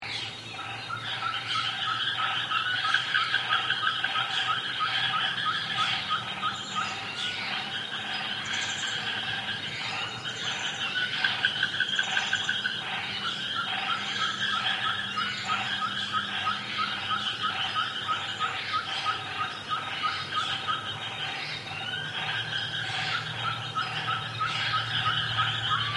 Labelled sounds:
Ferruginous Pygmy Owl (Glaucidium brasilianum)
- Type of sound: song
- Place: Reserva Ecológica de Guapi Açu (REGUA), RJ, Brazil
- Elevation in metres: 30
- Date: 2011-11-25 05:36
- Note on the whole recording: Noise filtered below 100Hz and signal amplified 10dB. Considerable frog noise. Recorded from near the volunteer dormitories